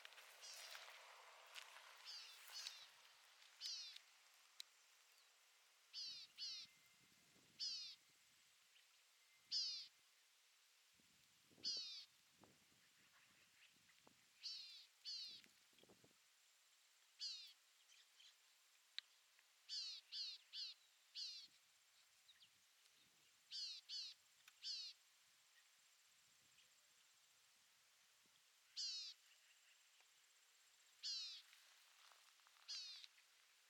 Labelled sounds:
Blue-grey Gnatcatcher (Polioptila caerulea)
- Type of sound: call
- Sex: female
- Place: Horsetooth Lake Estates, Larimer County, Colorado, United States
- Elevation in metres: 1800
- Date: 2016-09-01 09:30
- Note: Scrub habitat in lower foothills of Rocky Mountains. Recording filtered for clarity